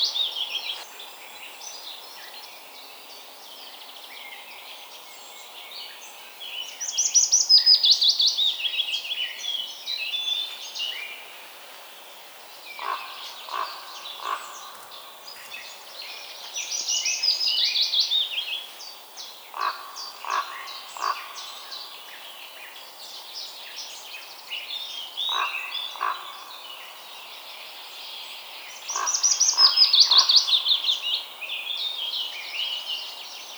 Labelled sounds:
Northern Raven (Corvus corax)